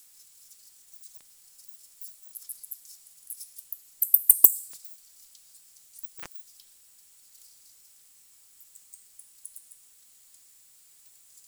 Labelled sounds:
Common Black Mastiff Bat (Molossus rufus)
- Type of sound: social call
- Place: Finca 63, Puntarenas Province, Costa Rica
- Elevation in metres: 30
- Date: 2023-06-02 18:00
- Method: roosting
- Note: Bats were on a building's ceiling. Recordings were made right underneath the area where bats were roosting. Species was confirmed by capturing bats as they exited the roost. Bats started to exit the roost at 17:50